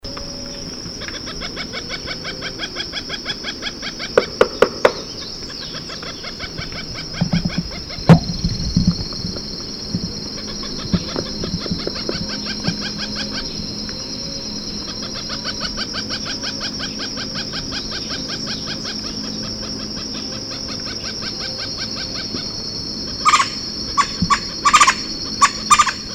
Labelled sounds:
Guayaquil Woodpecker (Campephilus gayaquilensis)
- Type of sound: call, drumming
- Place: El Oro: Reserva Buenaventura 9 km WNW Piñas, Ecuador
- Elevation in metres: 900
- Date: 1991-04-17 7:05